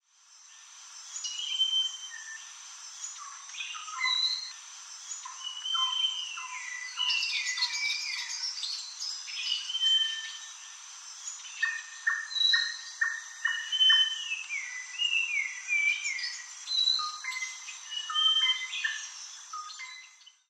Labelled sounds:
Rufous-winged Philentoma (Philentoma pyrhoptera)
- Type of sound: song
- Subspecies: pyrhoptera
- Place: Lenggor Forest, Johor, Malaysia
- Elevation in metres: 60
- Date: 2023-08-04 07:30